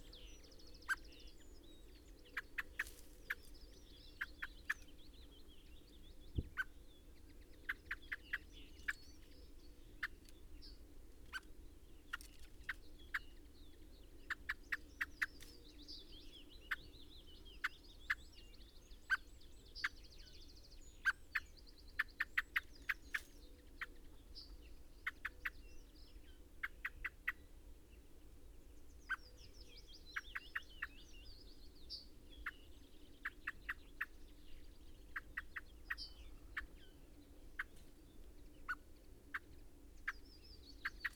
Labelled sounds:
Common Blackbird (Turdus merula)
- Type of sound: call